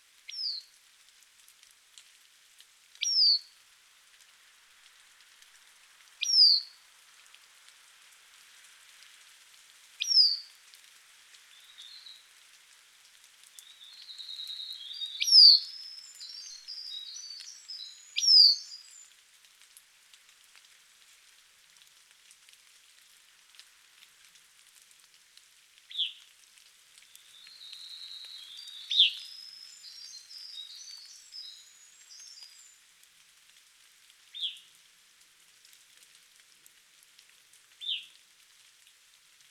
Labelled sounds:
Bicknell's Thrush (Catharus bicknelli)